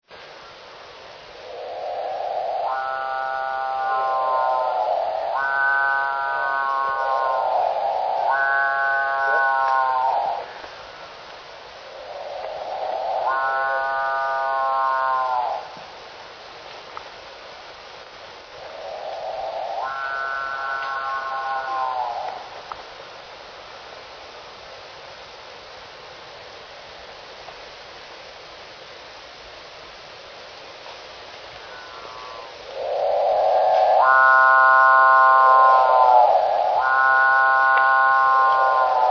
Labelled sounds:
Capuchinbird (Perissocephalus tricolor)
- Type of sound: song
- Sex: male
- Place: 5km west of San Isidro, Bolívar, Venezuela
- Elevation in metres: 150
- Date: 2004-02-24 17:00
- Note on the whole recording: Five males singing and displaying. Perched in several trees no more than 20 m tall